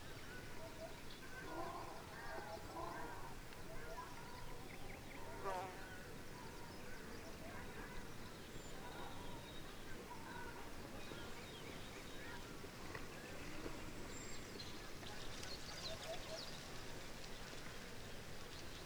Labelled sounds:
Yellow-eyed Pigeon (Columba eversmanni)